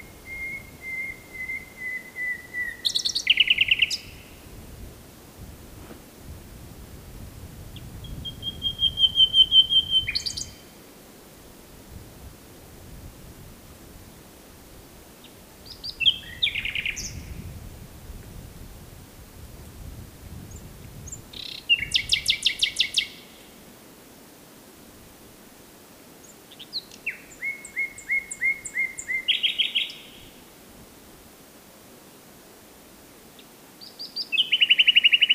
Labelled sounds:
Common Nightingale (Luscinia megarhynchos)
- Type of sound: song